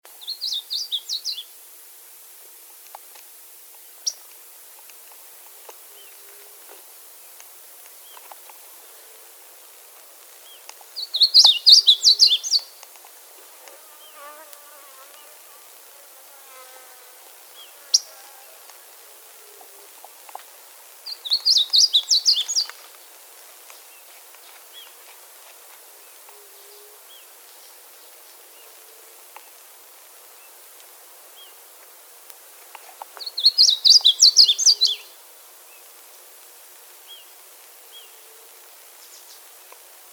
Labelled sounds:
Varied Bunting (Passerina versicolor)
- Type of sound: call, song
- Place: Cañon del Sumidero, Chiapas, Mexico
- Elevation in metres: 1100
- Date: 2000-03-13 07:20
- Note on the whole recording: Song and call in response to playback. Powerline cut amid semi-deciduous growth on road beside canyon